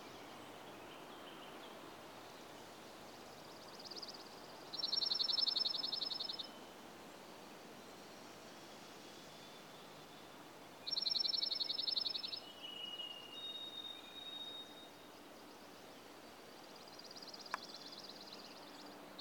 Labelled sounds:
Dark-eyed Junco (Junco hyemalis)
- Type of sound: song